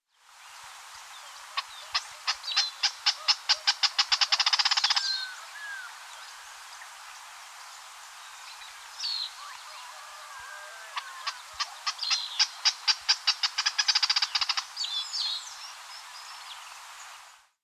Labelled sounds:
Rufous-necked Foliage-gleaner (Syndactyla ruficollis)
- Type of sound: song
- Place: Abra Porculla, Piura, Peru
- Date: 2007-12-26 07:00
- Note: ID certainty 100%. (Archiv. tape 522 side A track 12 seq. A)